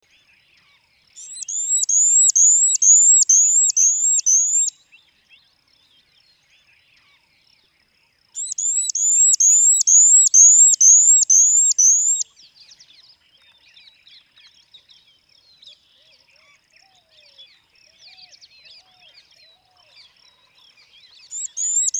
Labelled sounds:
Jerdon's Bush Lark (Mirafra affinis)
- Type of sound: song
- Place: Udawalawe National Park, Sri Lanka
- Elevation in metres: 90
- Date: 2014-04-01 07:15
- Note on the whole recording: natural vocalization; song from a bird on the ground in fairly open savanna